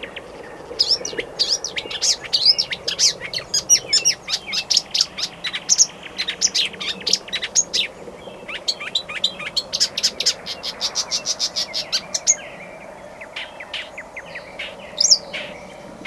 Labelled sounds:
Marsh Warbler (Acrocephalus palustris)
- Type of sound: song